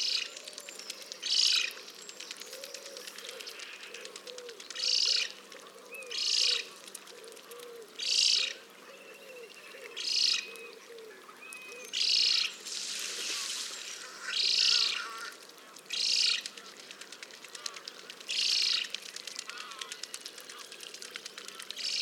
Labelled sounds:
Eurasian Spoonbill (Platalea leucorodia)
- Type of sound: call